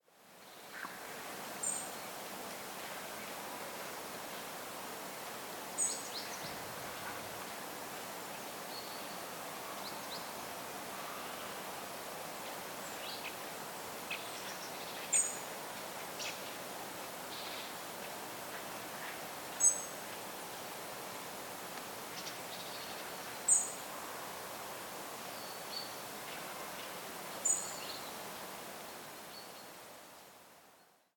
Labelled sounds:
European Robin (Erithacus rubecula)
- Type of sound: call
- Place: Uutela, Helsinki, Uusimaa, Finland
- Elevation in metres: 0
- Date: 2020-10-30 10:30